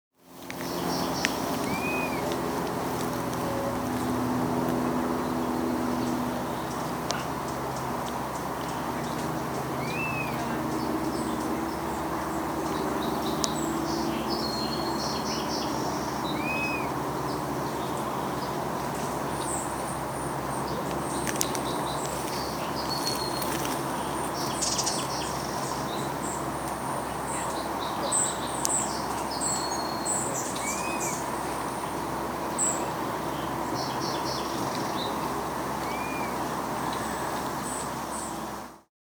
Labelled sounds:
Dusky-capped Flycatcher (Myiarchus tuberculifer)
- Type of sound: call
- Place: California (near Encinitas), San Diego County, California, United States
- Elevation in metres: 80
- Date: 2017-01-14 09:30